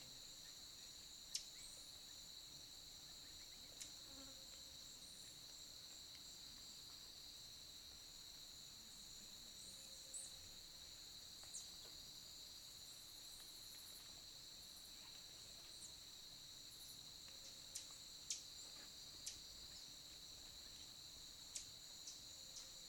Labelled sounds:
Paradise Tanager (Tangara chilensis)